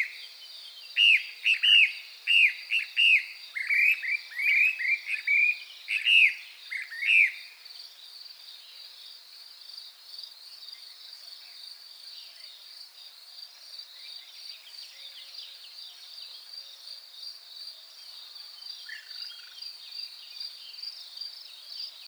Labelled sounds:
Brown-crested Flycatcher (Myiarchus tyrannulus)